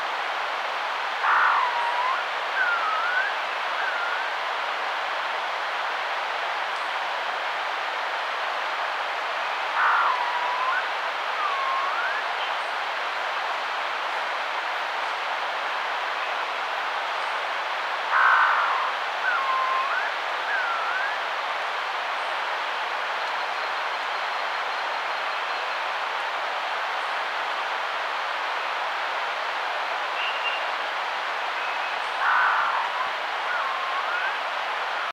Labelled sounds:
Javan Frogmouth (Batrachostomus javensis)
- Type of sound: call